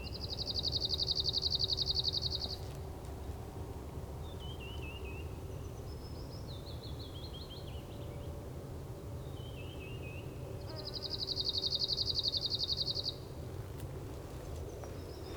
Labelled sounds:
Arctic Warbler (Phylloscopus borealis)
- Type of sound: song